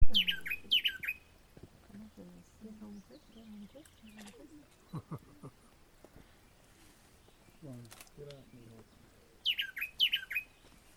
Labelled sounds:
Bar-winged Wood Wren (Henicorhina leucoptera)
- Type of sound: song
- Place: less than a mile Below ECOAN Lodge, Abra Patricia, toward Afluente, San Martin, Peru
- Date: 2008-07-26